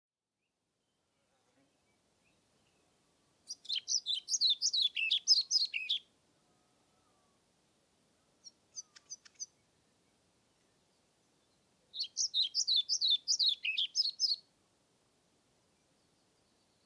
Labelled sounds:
European Pied Flycatcher (Ficedula hypoleuca)
- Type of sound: song
- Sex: male
- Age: adult
- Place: Nordvik, Bergen, Vestland, Norway
- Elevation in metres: 20
- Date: 2021-05-25 09:00